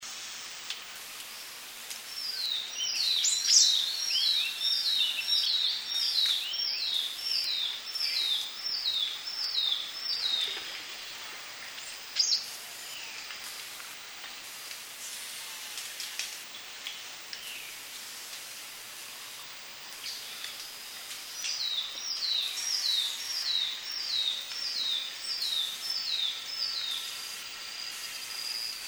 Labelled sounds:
Tropical Gnatcatcher (Polioptila plumbea)
- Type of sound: song
- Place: Anavilhanas Archipelago, Amazonas, Brazil
- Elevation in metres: 10
- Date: 2001-07-03 09:03
- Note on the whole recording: flooded igapó forest